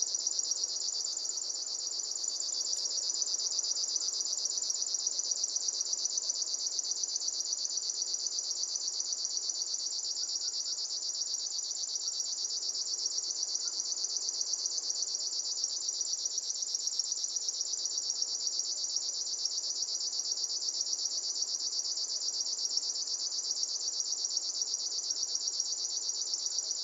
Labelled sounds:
River Warbler (Locustella fluviatilis)
- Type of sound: song